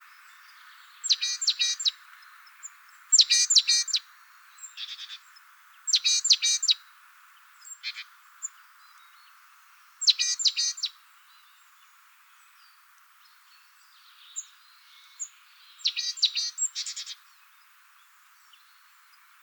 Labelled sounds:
Great Tit (Parus major)
- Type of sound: call
- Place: Augsburg, Bavarian Swabia, Bavaria, Germany
- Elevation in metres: 500
- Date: 2014-02-23 09:30